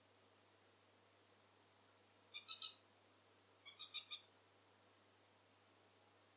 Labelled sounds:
Common Moorhen (Gallinula chloropus)
- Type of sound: nocturnal flight call
- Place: Nijmegen, Nijmegen, Gelderland, Netherlands
- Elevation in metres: 30
- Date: 2020-07-17 02:53